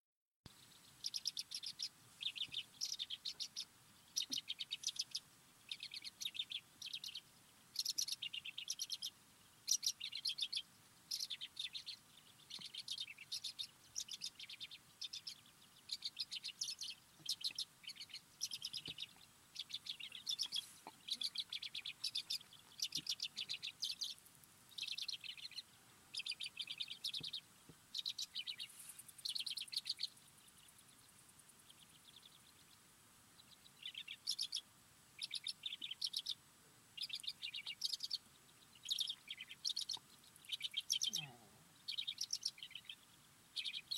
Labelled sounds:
Melodious Lark (Mirafra cheniana)
- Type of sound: imitation, song
- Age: adult
- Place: Blue Crane Route Local Municipality, Western District, Eastern Cape, South Africa
- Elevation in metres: 800
- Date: 2020-02-24 12:00
- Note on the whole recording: The bird was perched on a fencepost and the call was continuous. No modification was done. It had adult plumage. Weather was good and light conditions was excellent. The bird was also mimicking a few other species like Large-billed Lark